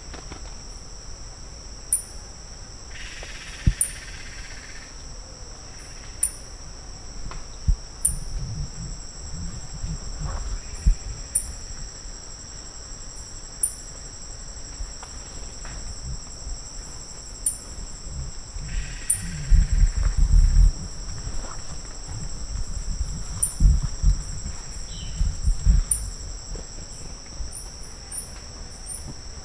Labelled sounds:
Pectoral Sparrow (Arremon taciturnus)
- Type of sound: song